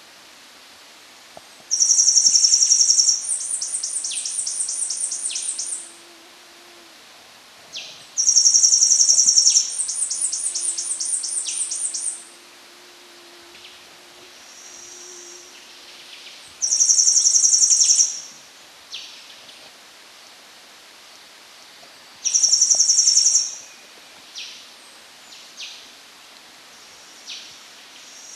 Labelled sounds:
Temminck's Seedeater (Sporophila falcirostris)
- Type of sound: song